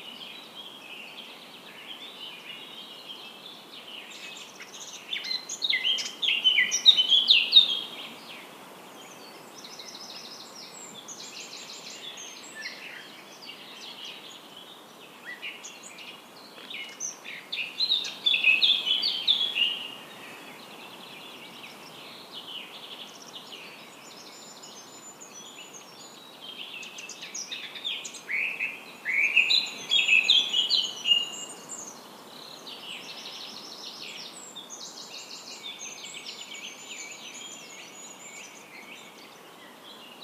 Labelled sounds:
Eurasian Blackcap (Sylvia atricapilla)
- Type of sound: song